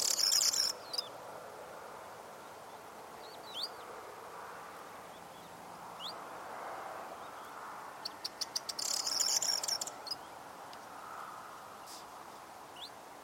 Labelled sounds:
Corn Bunting (Emberiza calandra)
- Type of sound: song